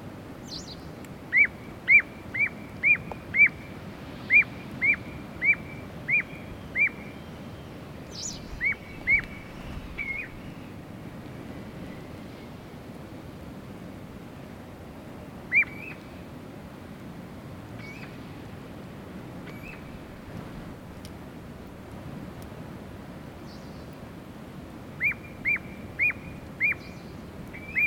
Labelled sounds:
Common Ringed Plover (Charadrius hiaticula)
- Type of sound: alarm call